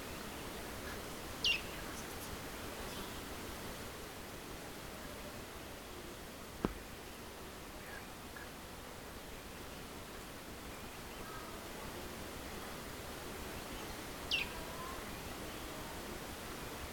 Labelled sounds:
Bran-colored Flycatcher (Myiophobus fasciatus)
- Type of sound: call